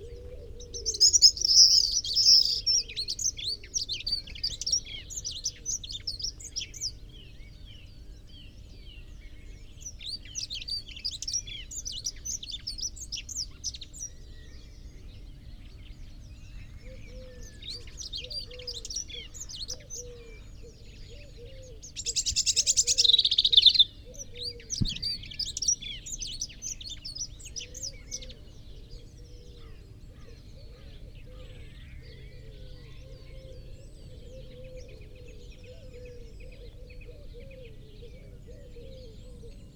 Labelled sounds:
European Robin (Erithacus rubecula)
- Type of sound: song